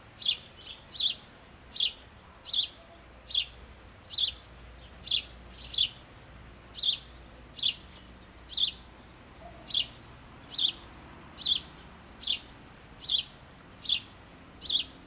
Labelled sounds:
House Sparrow (Passer domesticus)
- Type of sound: song